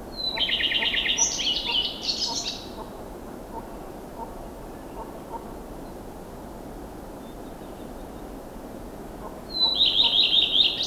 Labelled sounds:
Common Redstart (Phoenicurus phoenicurus)
- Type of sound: song